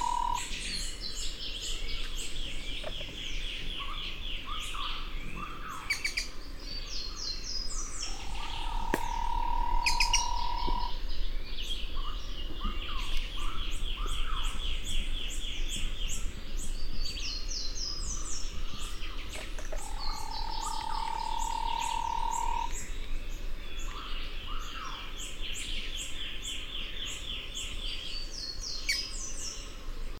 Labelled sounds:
Brown-breasted Bamboo Tyrant (Hemitriccus obsoletus)